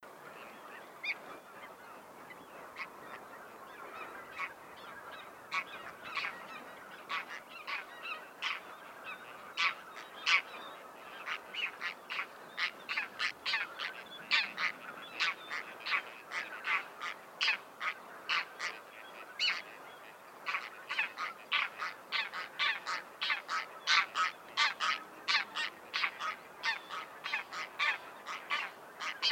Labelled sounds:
Greylag Goose (Anser anser)
- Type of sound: call
- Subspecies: anser
- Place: Montfoort, Montfoort, Utrecht, Netherlands
- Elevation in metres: 0
- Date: 2020-02-08 10:13
- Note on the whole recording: Male and female calling on potential nesting site